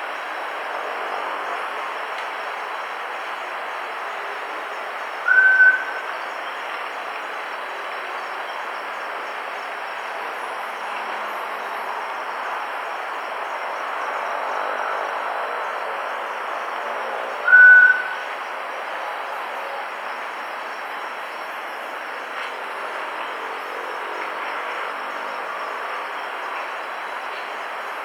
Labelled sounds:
Sulawesi Scops Owl (Otus manadensis)
- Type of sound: song